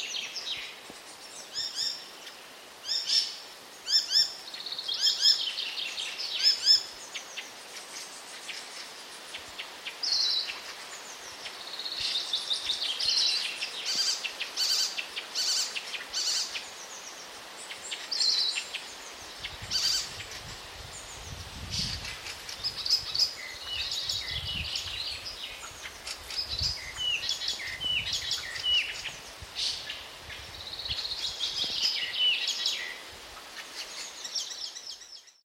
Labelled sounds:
Icterine Warbler (Hippolais icterina)